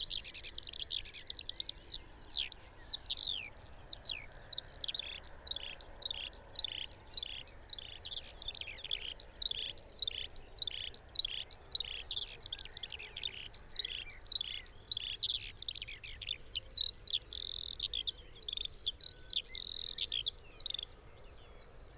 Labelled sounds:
Eurasian Skylark (Alauda arvensis)
- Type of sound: song